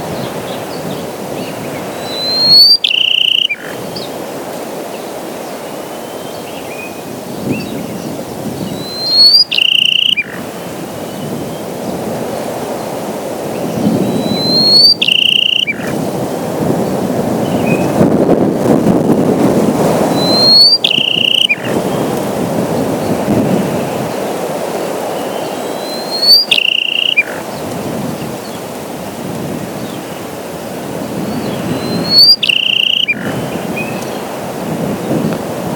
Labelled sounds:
African Rock Pipit (Anthus crenatus)
- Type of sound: song